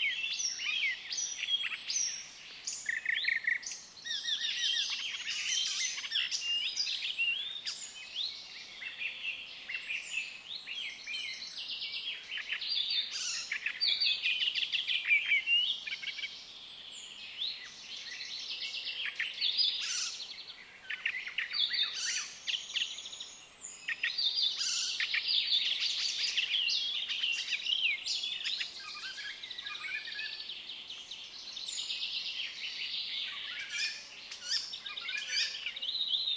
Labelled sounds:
Icterine Warbler (Hippolais icterina)
- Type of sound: song